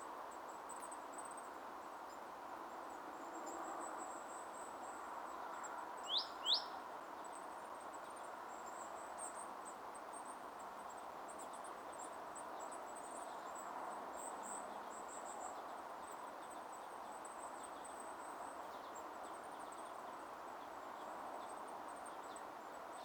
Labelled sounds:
Great Tit (Parus major)